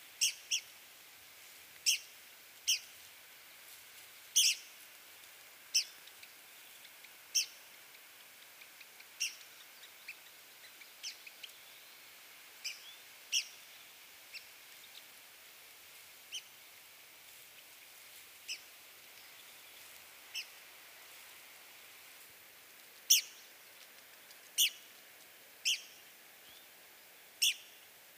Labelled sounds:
Red-cockaded Woodpecker (Leuconotopicus borealis)